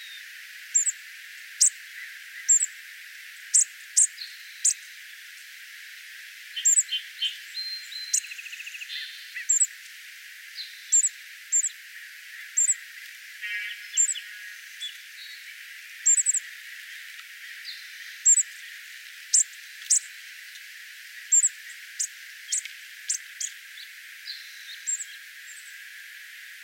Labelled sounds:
American Bushtit (Psaltriparus minimus)
- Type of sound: call